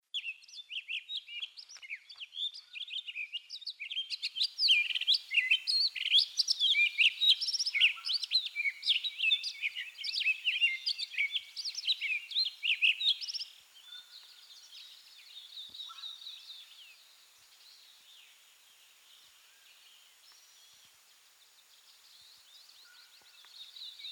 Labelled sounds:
Townsend's Solitaire (Myadestes townsendi)
- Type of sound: song
- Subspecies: townsendi
- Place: above Fawnskin, San Bernardino Mountinas, San Bernardino County, California, United States
- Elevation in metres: 2200
- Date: 1997-05-20 05:50